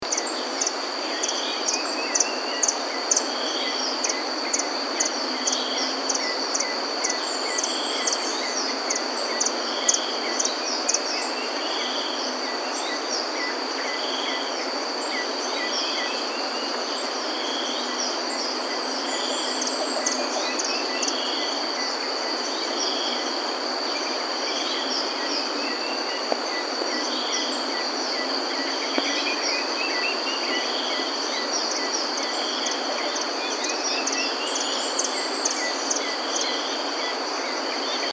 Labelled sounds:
Javan Sunbird (Aethopyga mystacalis)
- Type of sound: song
- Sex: male
- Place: Carita, West Java, Indonesia
- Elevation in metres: 240
- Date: 2012-11-01 08:00